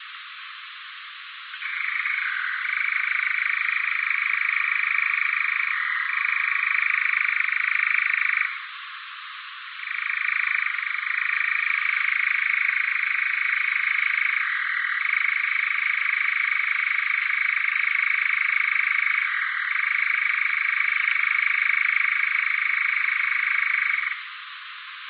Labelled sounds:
European Nightjar (Caprimulgus europaeus)
- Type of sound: song
- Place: Hinx, Landes forest, Aquitaine, France
- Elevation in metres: 50
- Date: 2014-07-15 22:30